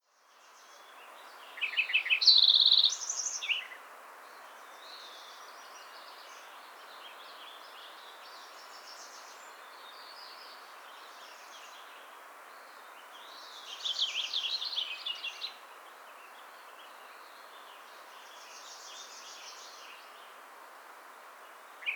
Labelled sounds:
Lincoln's Sparrow (Melospiza lincolnii)
- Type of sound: song
- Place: Beartrap Meadow, Tahoe National Forest (near Calpine), Sierra, California, United States
- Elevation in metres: 2100
- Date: 2013-06-12 10:06